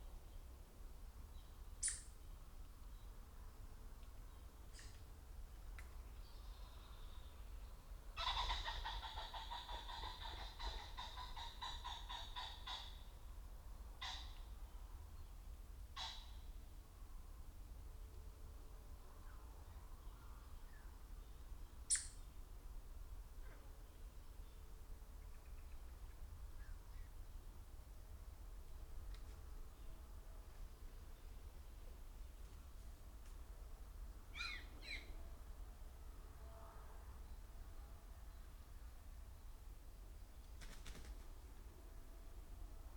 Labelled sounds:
Common Pheasant (Phasianus colchicus)